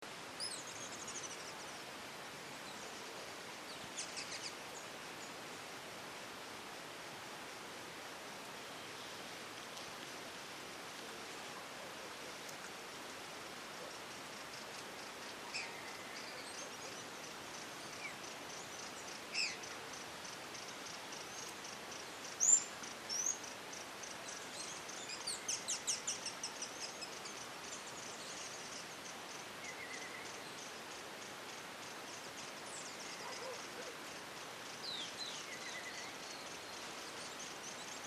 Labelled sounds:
Amazilia Hummingbird (Amazilis amazilia)
- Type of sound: call, song
- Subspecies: dumerilii
- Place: Carretera Limón - La Victoria, Macará, Loja, Ecuador
- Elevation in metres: 1200
- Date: 2011-11-17 07:00